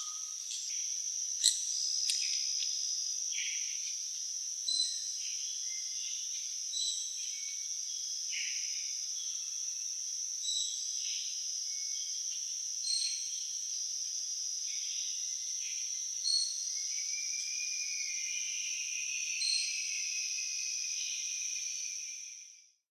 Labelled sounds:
Short-tailed Pygmy Tyrant (Myiornis ecaudatus)
- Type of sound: song